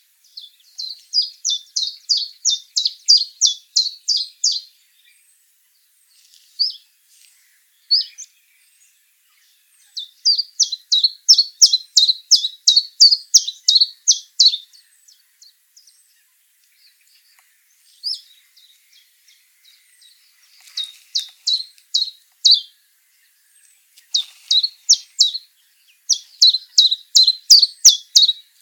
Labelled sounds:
Common Chiffchaff (Phylloscopus collybita)
- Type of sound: song
- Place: Vauvert, Gard, Occitanie, France
- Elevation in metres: 0
- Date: 2017-03-11 06:30